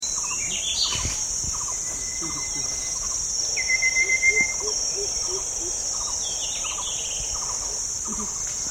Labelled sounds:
Jerdon's Bush Chat (Saxicola jerdoni)
- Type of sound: song
- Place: Dibru Saikhowa National Park, Assam, India
- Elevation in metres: 120
- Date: 2013-03-28 08:30